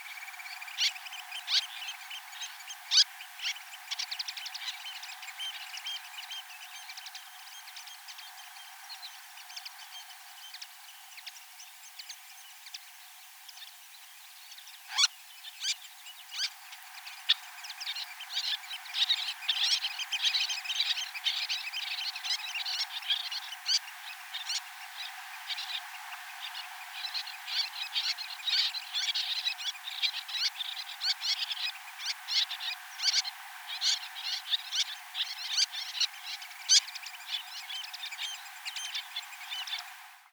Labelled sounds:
Little Tern (Sternula albifrons)
- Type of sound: call, flight call
- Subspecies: albifrons
- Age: adult
- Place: King's Lynn and West Norfolk District (near Hunstanton), Norfolk, England, United Kingdom
- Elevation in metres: 0
- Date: 2023-05-10 09:30